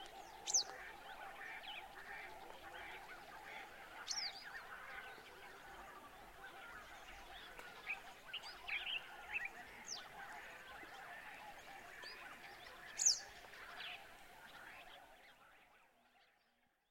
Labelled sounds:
Western Yellow Wagtail (Motacilla flava)
- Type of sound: flight call
- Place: Parc du W, Tillabéri Region, Niger
- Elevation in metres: 200
- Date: 2018-12-11 08:00